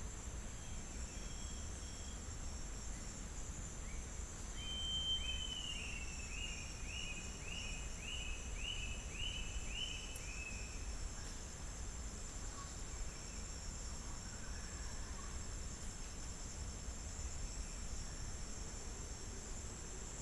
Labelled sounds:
Great Jacamar (Jacamerops aureus)
- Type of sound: song